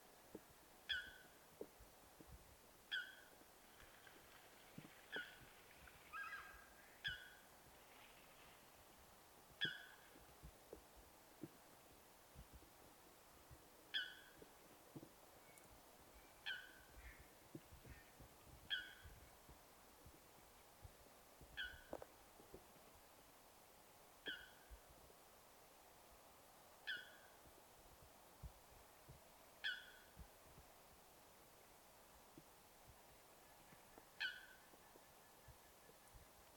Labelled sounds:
Eurasian Coot (Fulica atra)
- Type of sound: call
- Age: adult
- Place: Noyelles-sur-Mer, Somme, Hauts-de-France, France
- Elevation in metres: 0
- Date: 2020-11-04 22:55